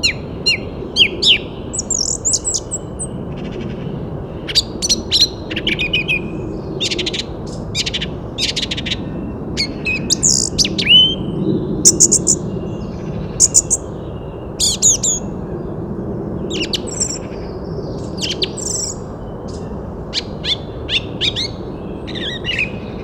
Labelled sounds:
Song Thrush (Turdus philomelos)